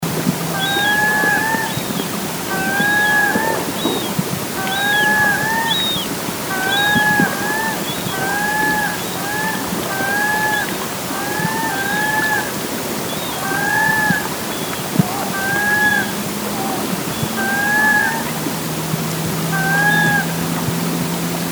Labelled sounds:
Glaucous-winged Gull (Larus glaucescens)
- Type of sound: begging call, call
- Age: juvenile
- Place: British Columbia: Galley Bay, Desolation Sound, Canada
- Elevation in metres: 0
- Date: 2023-09-16 09:03
- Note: Adult pair and begging juvenile